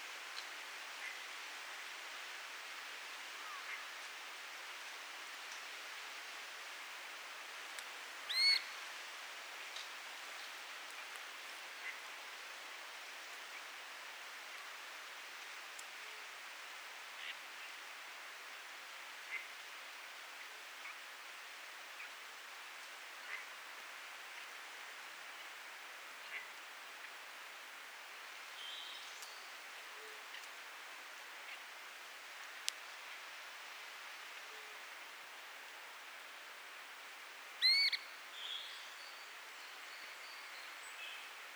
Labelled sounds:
Cliff Flycatcher (Hirundinea ferruginea)
- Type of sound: call